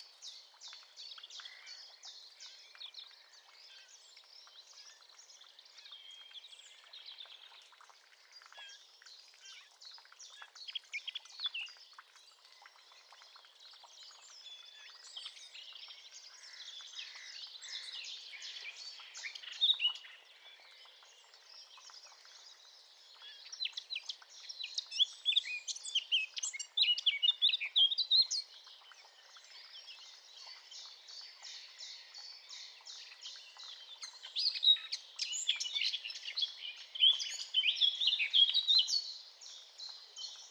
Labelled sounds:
Eurasian Blackcap (Sylvia atricapilla)